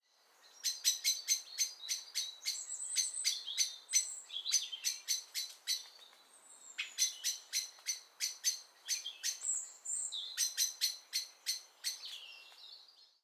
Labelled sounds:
Common Blackbird (Turdus merula)
- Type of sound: alarm call, call
- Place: Sheffield District (near Sheffield), South Yorkshire, England, United Kingdom
- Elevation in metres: 110
- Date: 2019-03-01 15:30
- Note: stereo xy. close micc'd